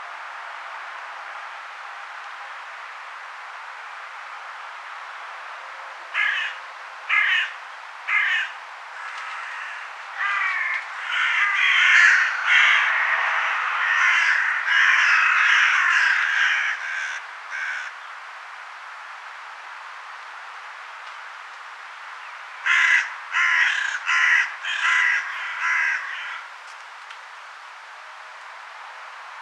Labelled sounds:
Carrion Crow (Corvus corone)
- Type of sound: call